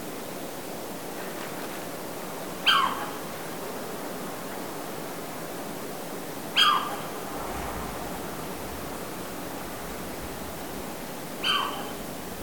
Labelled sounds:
Little Owl (Athene noctua)
- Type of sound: call